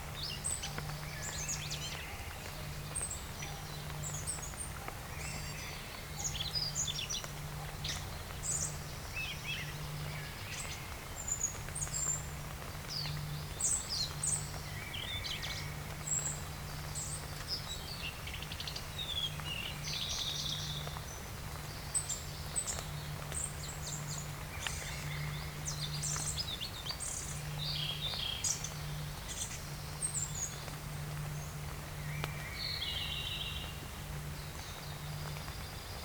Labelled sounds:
Asian Brown Flycatcher (Muscicapa dauurica)